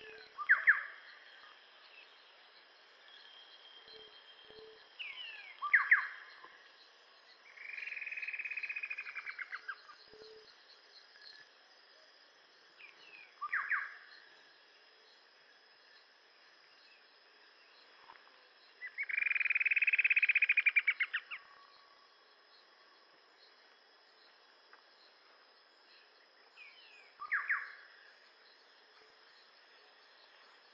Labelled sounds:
Black-capped Antwren (Herpsilochmus atricapillus)
- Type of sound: song